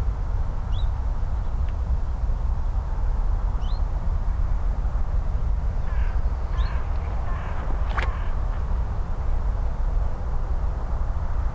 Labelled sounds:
Common Chiffchaff (Phylloscopus collybita)
- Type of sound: call